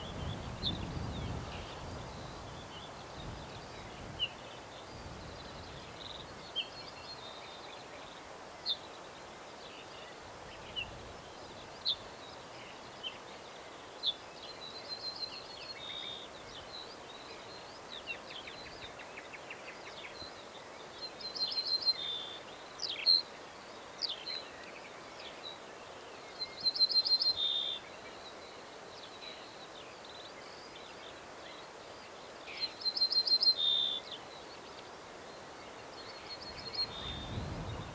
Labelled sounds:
Ortolan Bunting (Emberiza hortulana)